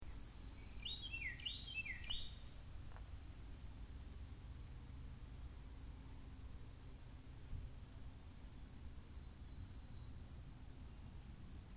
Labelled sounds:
Carolina Wren (Thryothorus ludovicianus)
- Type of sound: song
- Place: South Hero, Grand Isle County, Vermont, United States
- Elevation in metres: 40
- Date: 2017-07-09 16:00